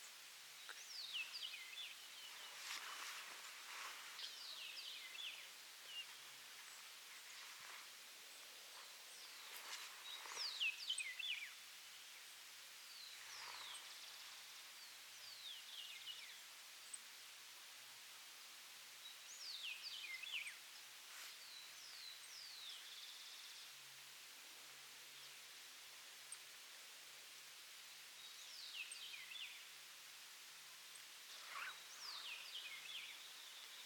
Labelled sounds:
Eastern Meadowlark (Sturnella magna)
- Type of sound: song